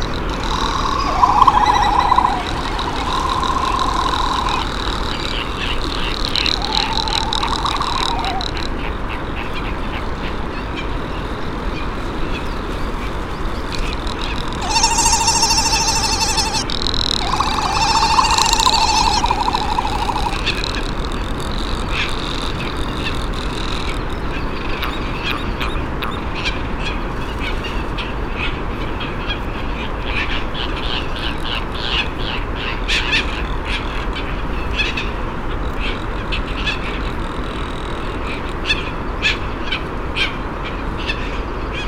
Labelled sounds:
Great Frigatebird (Fregata minor)